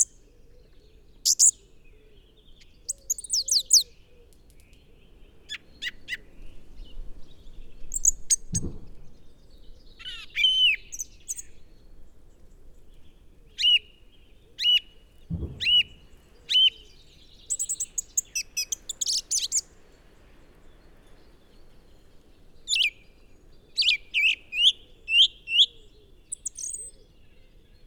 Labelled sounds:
Song Thrush (Turdus philomelos)